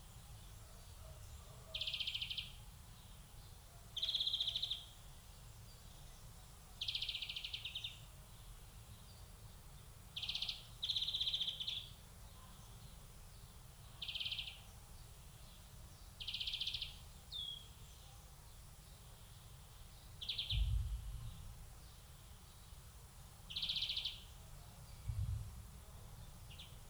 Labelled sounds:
European Greenfinch (Chloris chloris)
- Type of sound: song